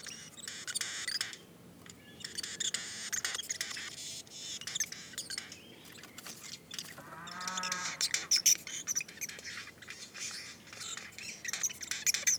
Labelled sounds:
Regent Bowerbird (Sericulus chrysocephalus)